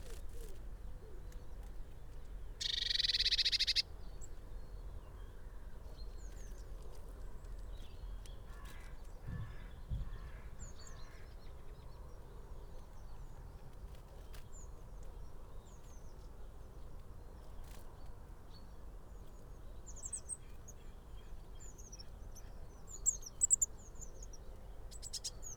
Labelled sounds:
Eurasian Blue Tit (Cyanistes caeruleus)
- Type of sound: call, song
- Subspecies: obscurus
- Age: adult
- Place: Ryedale District (near West Lutton), North Yorkshire, England, United Kingdom
- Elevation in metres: 80
- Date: 2023-01-28 07:14
- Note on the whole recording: Blue tit call ... song ... not edited ... background noise ... separate groups of three and two